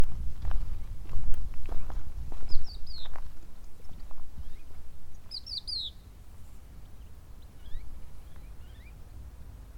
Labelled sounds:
Crested Lark (Galerida cristata)
- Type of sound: call
- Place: Alt Camp (near El Pla de Santa Maria), Tarragona, Catalunya, Spain
- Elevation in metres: 320
- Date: 2020-11-16 08:30